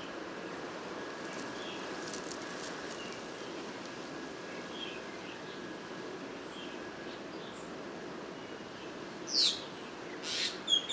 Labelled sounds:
Common Myna (Acridotheres tristis)
- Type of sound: song